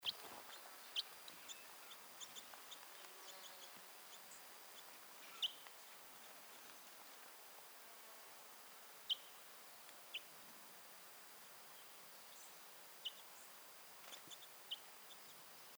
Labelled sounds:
Red Crossbill (Loxia curvirostra)
- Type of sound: flight call
- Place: Crest Trail, Chiricahua Mountains, United States
- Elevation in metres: 2700
- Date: 2014-07-30 09:24
- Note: calls in first four seconds are from an adult male in flight; after that, joined by several more birds, including a juvenile, and some of those calls were probably from perched birds